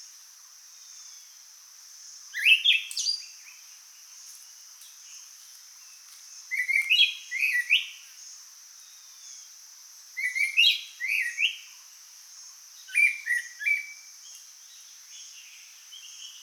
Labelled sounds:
Black-breasted Thrush (Turdus dissimilis)
- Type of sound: song